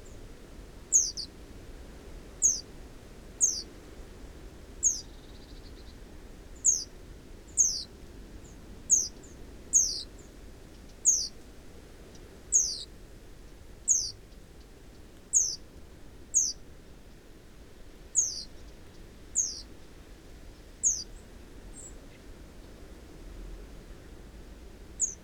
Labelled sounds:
Great Tit (Parus major)
- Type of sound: call